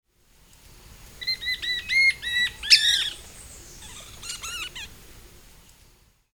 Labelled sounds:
Narrow-billed Woodcreeper (Lepidocolaptes angustirostris)
- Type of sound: call, song
- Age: adult
- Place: Queimados, Rio de Janeiro, Brazil
- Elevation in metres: 60
- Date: 2020-08-23 11:40
- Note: Haviam 3 indivíduos interagindo espontaneamente de maneira aparentemente agressiva